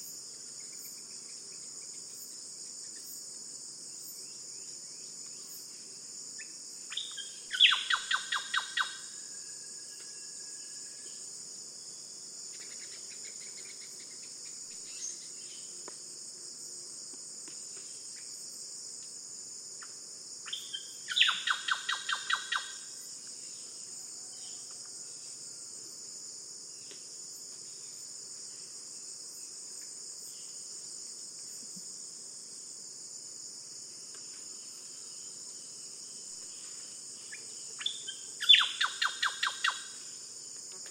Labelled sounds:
Hair-crested Drongo (Dicrurus hottentottus)
- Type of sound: song
- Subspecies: guillemardi
- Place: Obi, South Halmahera Regency, North Maluku, Indonesia
- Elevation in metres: 40
- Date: 2017-07-17 10:30